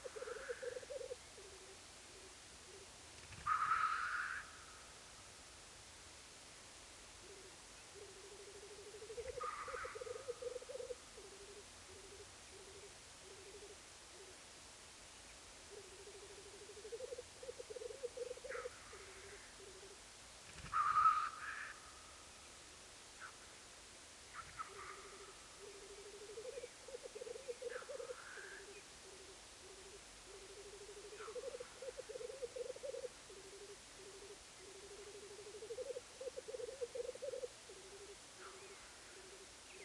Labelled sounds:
Black Grouse (Lyrurus tetrix)
- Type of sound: song